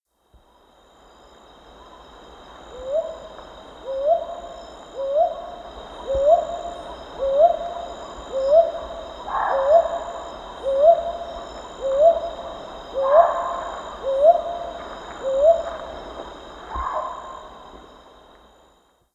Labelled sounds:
Brown Hawk-Owl (Ninox scutulata)
- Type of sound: song
- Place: Yang Daeng Substation, Huay Kha Khaeng Wildlife Sanctuary, Thailand
- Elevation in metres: 340
- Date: 2015-01-09 18:45